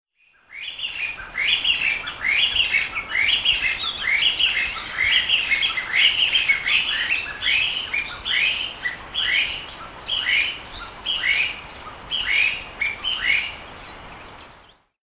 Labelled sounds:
Taiwan Bamboo Partridge (Bambusicola sonorivox)
- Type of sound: duet, song
- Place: Honghe, Wulai Township, Taipei County, Taiwan
- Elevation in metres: 150
- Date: 2009-02-13 07:20